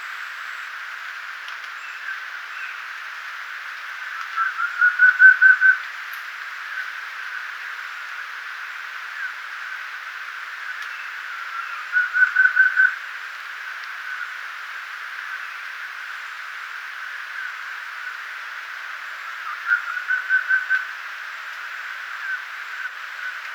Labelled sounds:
Thicket Antpitta (Hylopezus dives)
- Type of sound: song